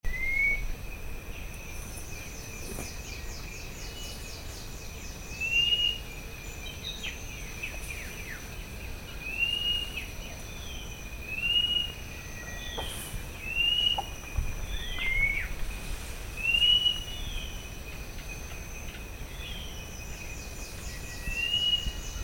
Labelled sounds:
Blackcap Illadopsis (Illadopsis cleaveri)
- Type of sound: song
- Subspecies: johnsoni
- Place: Tiwai Island Wildlife Sanctuary, Sierra Leone
- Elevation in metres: 130
- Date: 2022-12-05 07:30